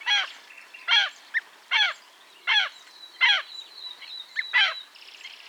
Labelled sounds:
Black-winged Stilt (Himantopus himantopus)
- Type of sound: alarm call, call
- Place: La Franqui, France
- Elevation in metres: 0
- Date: 2018-05-20 10:00